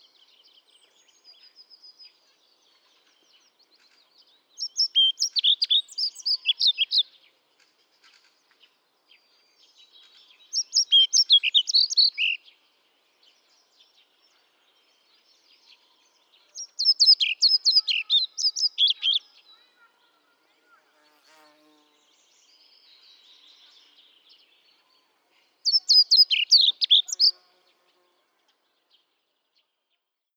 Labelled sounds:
European Pied Flycatcher (Ficedula hypoleuca)
- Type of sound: song